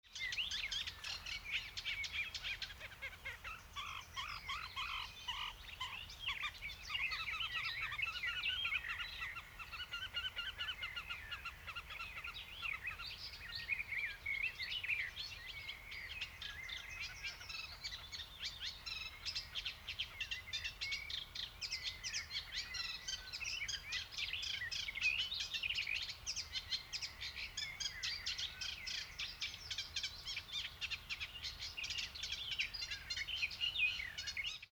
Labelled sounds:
Horned Grebe (Podiceps auritus)
- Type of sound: call, duet
- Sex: female, male
- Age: adult
- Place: Nyköping Municipality, Södermanland County, Sweden
- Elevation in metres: 20
- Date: 2022-06-11